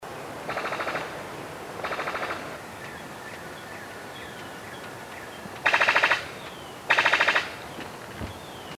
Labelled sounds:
Brown Sicklebill (Epimachus meyeri)
- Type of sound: call, song
- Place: 'Warili Lodge' near Tari, Southern Highlands, Papua New Guinea
- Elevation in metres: 2000
- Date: 1990-07-12 08:30